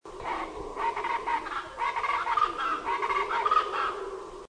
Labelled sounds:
Rufous-vented Chachalaca (Ortalis ruficauda)
- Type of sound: call
- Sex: female, male
- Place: Hato La Hidra, Las Vegas, Cojedes 9.21, -68.32, Venezuela
- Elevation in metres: 110
- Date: 2002-02-15 08:00
- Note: Territorial calls of one chachalaca group in native woodland near a cattle pasture. In background calls of territorial howler monkeys (araguatos)